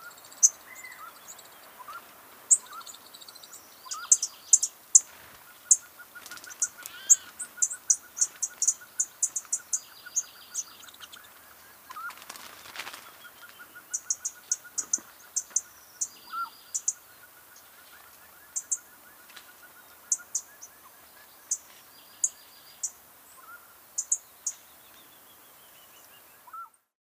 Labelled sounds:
Orange-crowned Warbler (Leiothlypis celata)